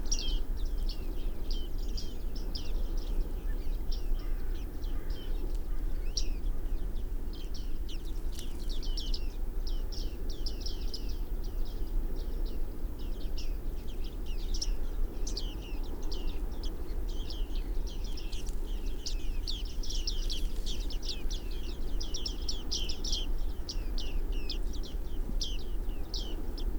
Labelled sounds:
Bearded Reedling (Panurus biarmicus)
- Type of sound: call